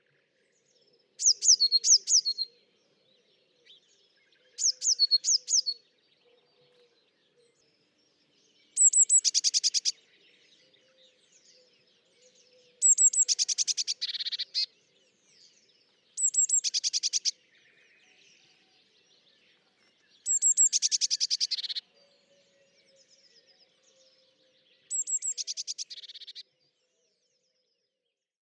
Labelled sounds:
Eurasian Blue Tit (Cyanistes caeruleus)
- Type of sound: alarm call, call
- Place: Marigny-le-Cahouët, Côte-d'Or, Bourgogne-Franche-Comté, France
- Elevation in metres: 320
- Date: 2020-04-18 09:00